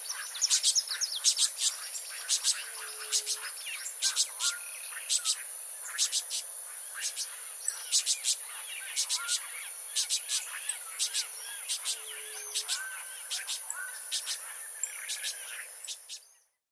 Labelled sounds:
Saffron Finch (Sicalis flaveola)
- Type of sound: call
- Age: juvenile
- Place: Reserva Ecológica de Guapi Açu (REGUA), RJ, Brazil
- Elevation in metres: 30
- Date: 2015-11-07 11:45